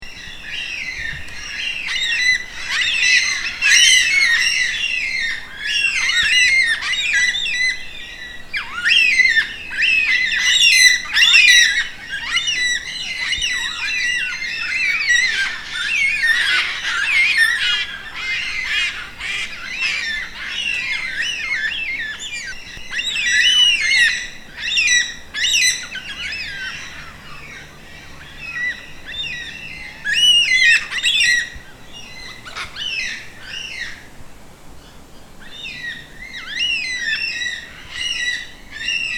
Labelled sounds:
Carnaby's Black Cockatoo (Zanda latirostris)
- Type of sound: begging call, call
- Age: juvenile
- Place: Mount Lawley, Western Australia, Australia
- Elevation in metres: 30
- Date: 2017-04-02 07:30
- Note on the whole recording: A large group interacting in and around a dead tree vantage point. From 0:48 a smaller subgroup including a begging juvenile (harsh screeching calls)